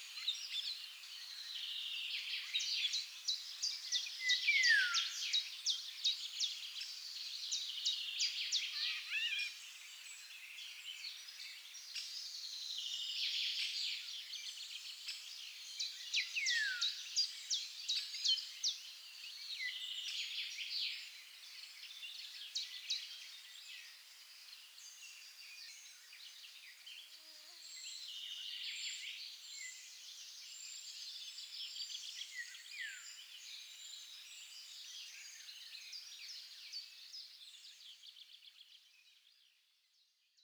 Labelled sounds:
Eurasian Golden Oriole (Oriolus oriolus)